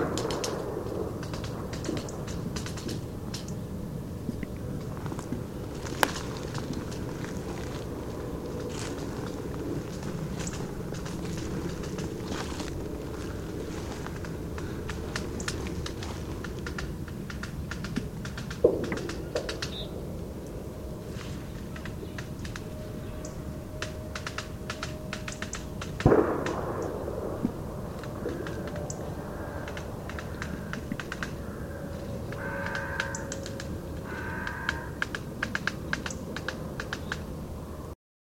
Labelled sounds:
Great Spotted Woodpecker (Dendrocopos major)
- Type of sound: drumming